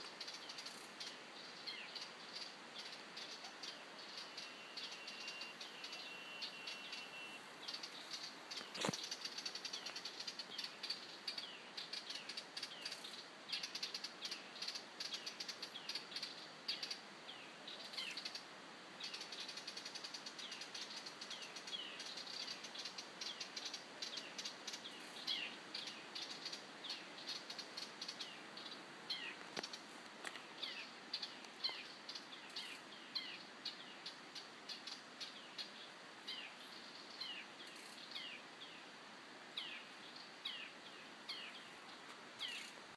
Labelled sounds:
Moustached Wren (Pheugopedius genibarbis)
- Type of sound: call